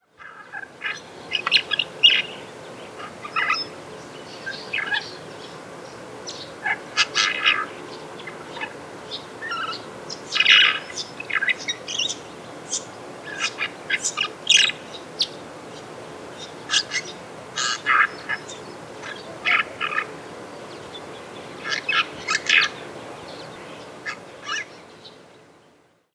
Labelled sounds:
White-browed Sparrow-Weaver (Plocepasser mahali)
- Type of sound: call
- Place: Klerksdorp, Southern DC, North West, South Africa
- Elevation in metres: 1300
- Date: 2019-04-04 09:00
- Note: Bird singing amongst nests in thorn tree at edge of town